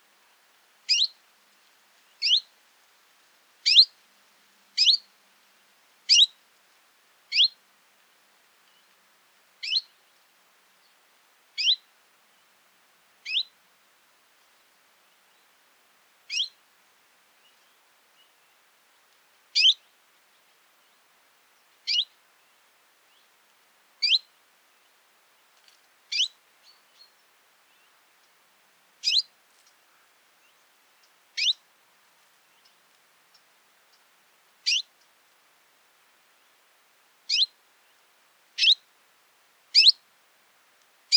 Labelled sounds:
Common Chiffchaff (Phylloscopus collybita)
- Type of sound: call